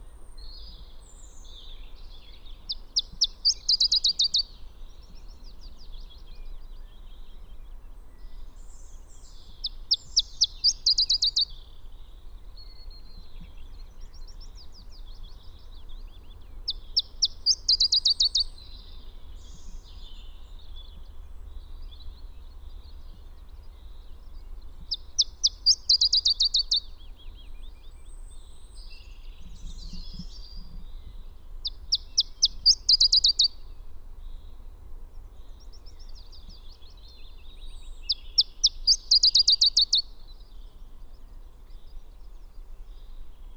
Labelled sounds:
Iberian Chiffchaff (Phylloscopus ibericus)
- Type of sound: song